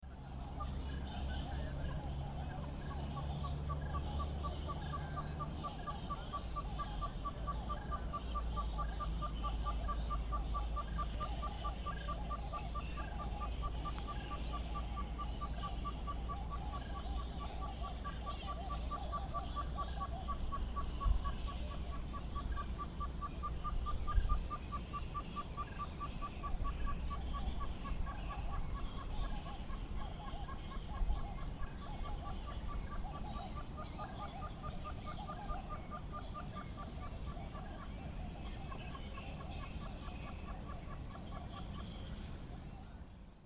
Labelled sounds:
Northern Red-billed Hornbill (Tockus erythrorhynchus)
- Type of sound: song
- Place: Forêt de Bängr-Weoogo, Ouagadougou, Burkina Faso
- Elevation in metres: 280
- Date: 2010-05-23 08:30
- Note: note the background noise from a large roost of Fruit-Bats